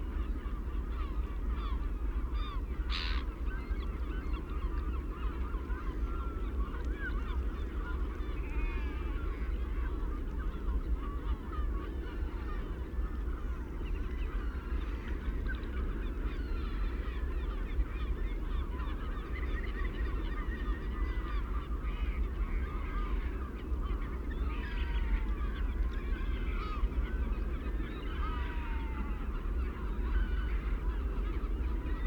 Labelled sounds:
Black-headed Gull (Chroicocephalus ridibundus)